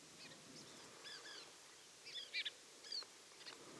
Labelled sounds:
Pere David's Snowfinch (Pyrgilauda davidiana)
- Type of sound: call
- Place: Ögiy, Ulziit, Arkhangai, Mongolia
- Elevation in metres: 1300
- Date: 2022-09-09 08:00